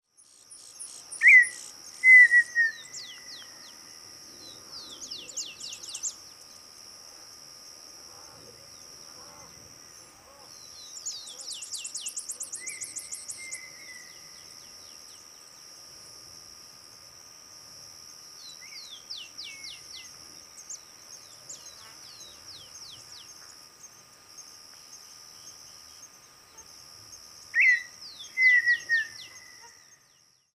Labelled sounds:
Red-winged Tinamou (Rhynchotus rufescens)
- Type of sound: song
- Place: Bom Jardim da Serra, Bom Jardim da Serra, Santa Catarina, Brazil
- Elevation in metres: 1400
- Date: 2014-11-20 18:00